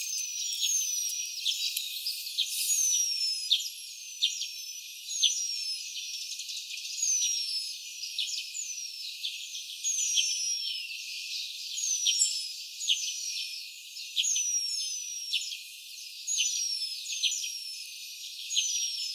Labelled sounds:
Eurasian Penduline Tit (Remiz pendulinus)